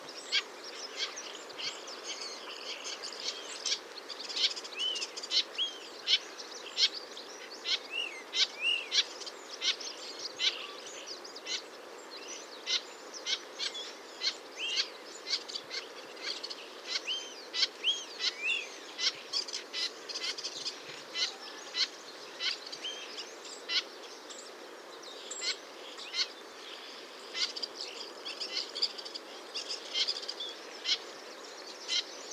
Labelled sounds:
Eurasian Reed Warbler (Acrocephalus scirpaceus)
- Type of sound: "djienw", call, rattle
- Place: Ouessant, Finistère, Bretagne, France
- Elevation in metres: 20
- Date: 2020-08-16 09:00